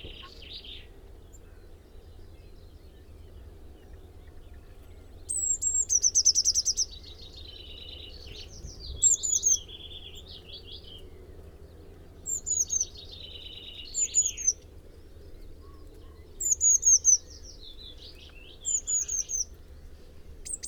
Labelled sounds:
Eurasian Blue Tit (Cyanistes caeruleus)